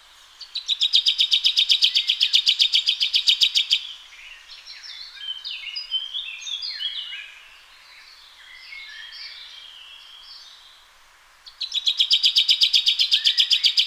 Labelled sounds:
Common Chaffinch (Fringilla coelebs)